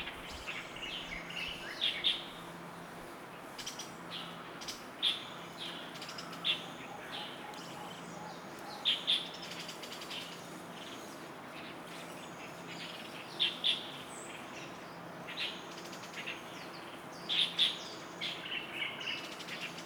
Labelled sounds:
Brown-headed Thrush (Turdus chrysolaus)
- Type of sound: call